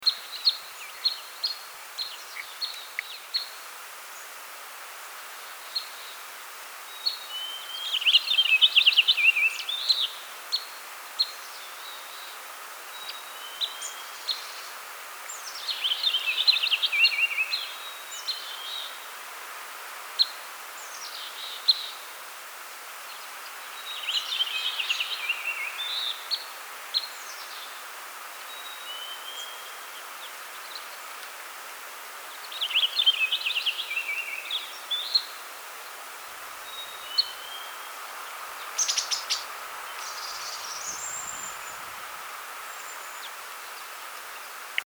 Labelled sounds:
Cassin's Finch (Haemorhous cassinii)
- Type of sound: song
- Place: Mt Pinos, Ventura County, California, United States
- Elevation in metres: 2700
- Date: 2015-05-05 15:20